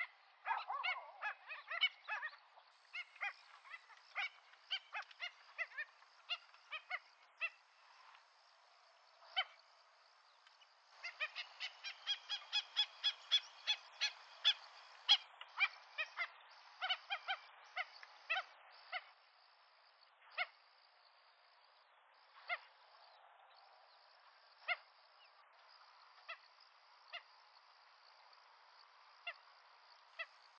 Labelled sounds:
White-backed Stilt (Himantopus melanurus)
- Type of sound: call